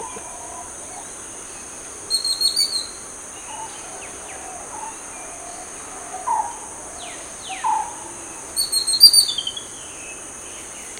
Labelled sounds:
Yellow-billed Babbler (Argya affinis)
- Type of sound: song
- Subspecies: taprobanus
- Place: Kitulgala, Kegalle, Sabaragamuwa Province, Sri Lanka
- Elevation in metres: 80
- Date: 2016-11-30 17:00